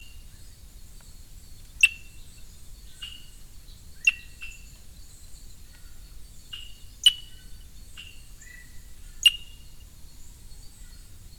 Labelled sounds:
Slaty Bristlefront (Merulaxis ater)
- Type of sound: call
- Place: Ubatuba - Folha Seca road, Sao Paulo, Brazil
- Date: 2004-07-22 17:30
- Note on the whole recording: ID certainty 100%. (Archiv. tape 321 side A track 30 seq. A)